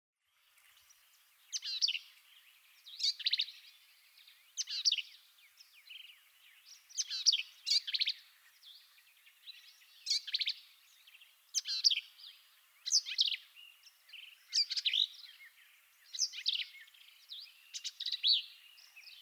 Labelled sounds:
Black-capped Vireo (Vireo atricapilla)
- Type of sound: song
- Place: Kickapoo Cavern State Park, Texas, United States
- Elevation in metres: 550
- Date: 2012-04-08 10:02